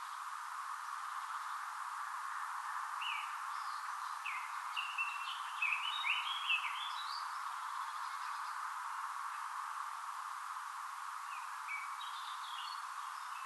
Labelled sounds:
Eurasian Blackcap (Sylvia atricapilla)
- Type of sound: song